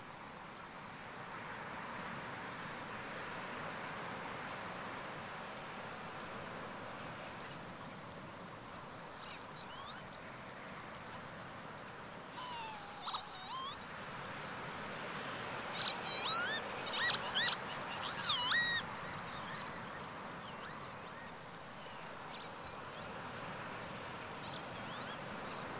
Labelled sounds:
Northern Lapwing (Vanellus vanellus)
- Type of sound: nocturnal flight call